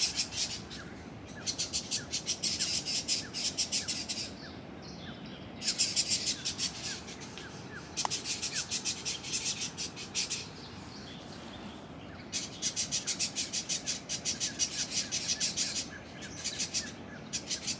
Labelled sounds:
Brown Honeyeater (Lichmera indistincta)
- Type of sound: call